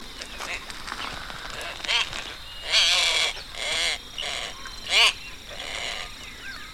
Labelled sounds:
Black-collared Hawk (Busarellus nigricollis)
- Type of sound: call
- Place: Transpantaneira, Mato Grosso, Brazil
- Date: 2005-07-28 07:00
- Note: ID certainty 100%. (Archiv. tape 376 side B track 3 seq. A)